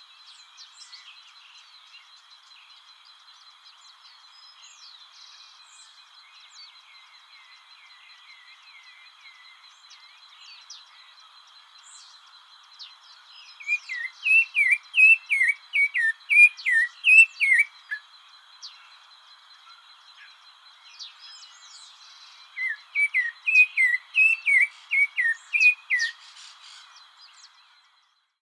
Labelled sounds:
Rufous-bellied Thrush (Turdus rufiventris)
- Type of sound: song